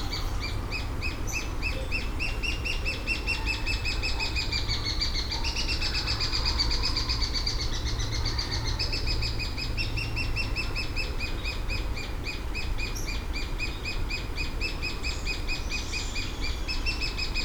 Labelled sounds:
Lesser Woodcreeper (Xiphorhynchus fuscus)
- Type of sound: song